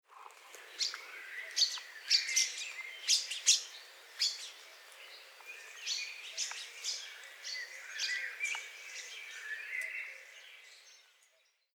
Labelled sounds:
Common Chaffinch (Fringilla coelebs)
- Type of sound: call
- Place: Naturpark Stromberg-Heuchelberg, Baden-Württemberg, Germany
- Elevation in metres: 340
- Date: 2014-04-29
- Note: One Chaffinch chasing another one in flight. Early evening. Light rain